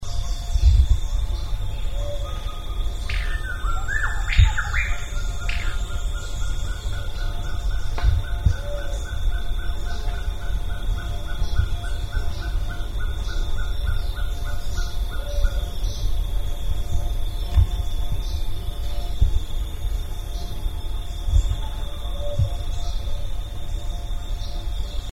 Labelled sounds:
Blackish Tapaculo (Scytalopus latrans)
- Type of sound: song
- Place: San Bernardo (Cundinamarca), Colombia
- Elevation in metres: 2500
- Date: 2008-08-03